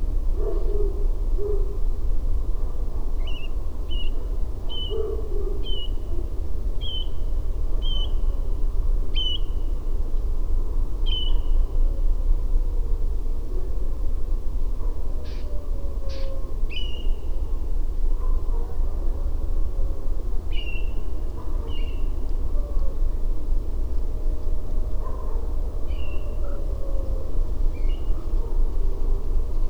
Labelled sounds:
European Golden Plover (Pluvialis apricaria)
- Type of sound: flight call
- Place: Tacumshin Lake (East End), County Wexford, Ireland
- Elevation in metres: 0
- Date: 2023-11-24 19:30